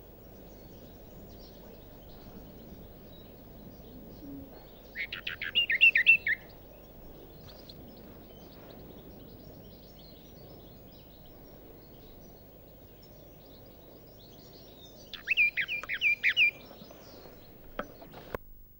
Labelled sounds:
Western Orphean Warbler (Curruca hortensis)
- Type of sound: song